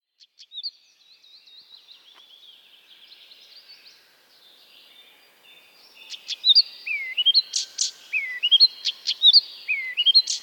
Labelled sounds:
Blyth's Reed Warbler (Acrocephalus dumetorum)
- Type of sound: song
- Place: Ylöjärvi (near Ylinen), Tampere, Pirkanmaa, Finland
- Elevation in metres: 100
- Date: 2021-06-01 04:00